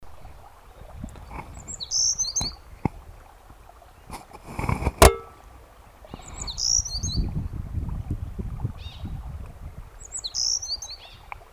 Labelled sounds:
Kozlov's Accentor (Prunella koslowi)
- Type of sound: song
- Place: Yolyn Am, Gobi Gurvan Saikhan National Park, Mongolia
- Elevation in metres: 2900
- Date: 2011-06-06
- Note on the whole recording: female nest building. male in constant attendance